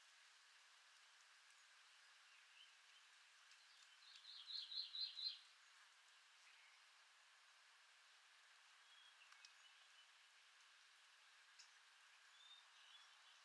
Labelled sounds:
Painted Whitestart (Myioborus pictus)
- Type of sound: song